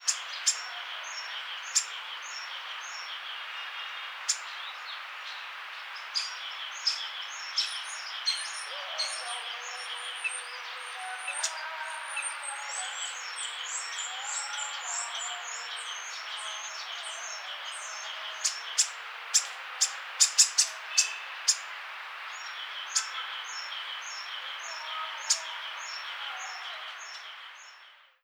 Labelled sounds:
Common Starling (Sturnus vulgaris)
- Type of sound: call
- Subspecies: caucasicus
- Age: adult
- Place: City Park (near Tehran), Tehran, Tehran Province, Iran
- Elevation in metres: 1100
- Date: 2019-05-01 09:00